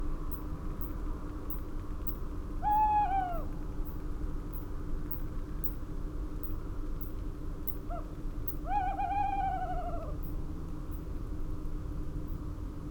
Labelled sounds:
Tawny Owl (Strix aluco)
- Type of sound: call
- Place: Ryedale District (near Helperthorpe), North Yorkshire, England, United Kingdom
- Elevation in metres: 80
- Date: 2009-09-23